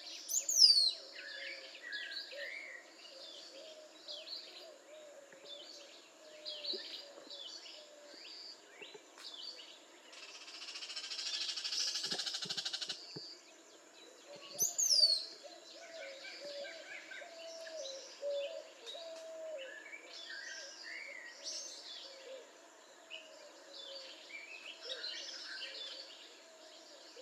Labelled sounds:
Streak-backed Oriole (Icterus pustulatus)